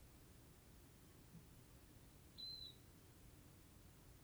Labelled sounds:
Dunlin (Calidris alpina)
- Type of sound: nocturnal flight call
- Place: Great Britain (near Ulverston), Cumbria, England, United Kingdom
- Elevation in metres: 20
- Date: 2020-08-15 01:58
- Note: One of four calls recorded